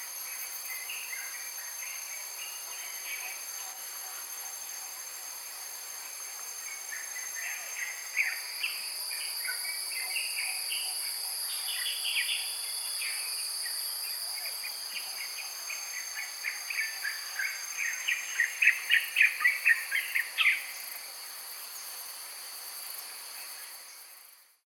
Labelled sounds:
Yellow-whiskered Greenbul (Eurillas latirostris)